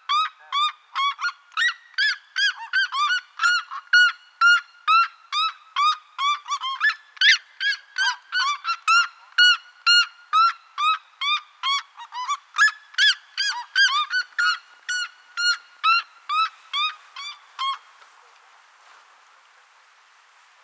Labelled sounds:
Red-legged Seriema (Cariama cristata)
- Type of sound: song